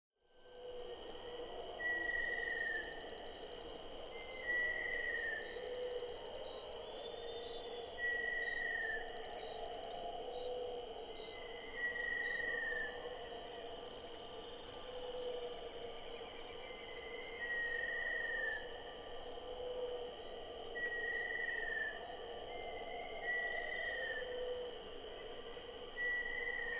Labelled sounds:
Little Tinamou (Crypturellus soui)
- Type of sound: song
- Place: Parauapebas, Parauapebas, Pará, Brazil
- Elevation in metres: 700
- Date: 2015-07-14 19:30